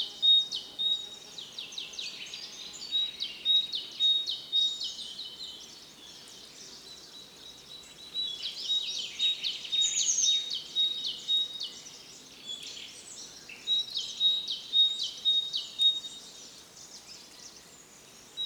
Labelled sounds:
Great Tit (Parus major)
- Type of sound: song